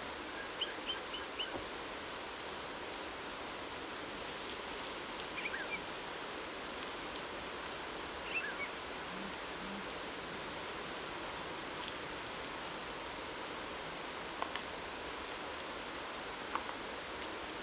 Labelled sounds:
Siberian Jay (Perisoreus infaustus)
- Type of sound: call